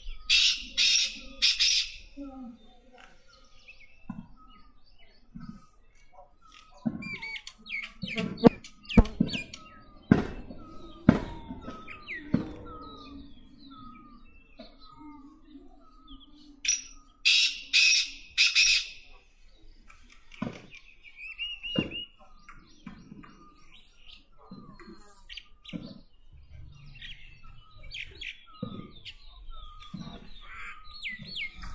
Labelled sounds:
Black Francolin (Francolinus francolinus)
- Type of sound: call